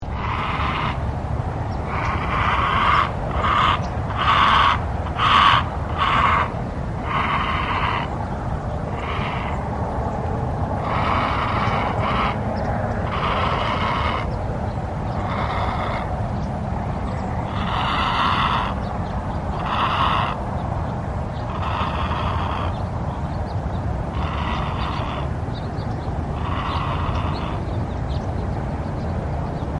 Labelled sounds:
Great Blue Heron (Ardea herodias)
- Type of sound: alarm call, call
- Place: Irvine, Orange County, California, United States
- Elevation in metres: 10
- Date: 2020-02-07 08:46